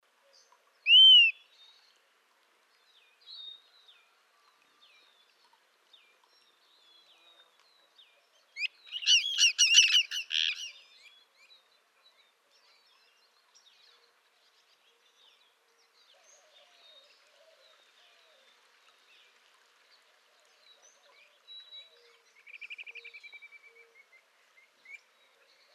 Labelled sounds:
Dusky-capped Flycatcher (Myiarchus tuberculifer)
- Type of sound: call
- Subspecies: olivascens
- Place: Portal, Arizona, United States
- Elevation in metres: 1400
- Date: 2015-06-15 07:02
- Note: interaction calls between members of a pair prospecting for nest cavities in a tall cottonwood